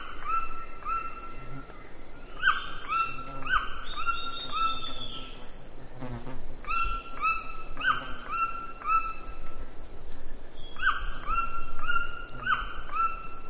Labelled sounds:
White-throated Toucan (Ramphastos tucanus)
- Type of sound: song